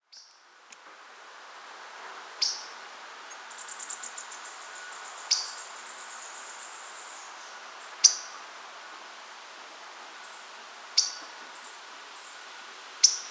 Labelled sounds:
Northern Waterthrush (Parkesia noveboracensis)
- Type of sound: call
- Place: Talkeetna, Matanuska-Susitna, Alaska, United States
- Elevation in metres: 130
- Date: 2023-09-03 15:00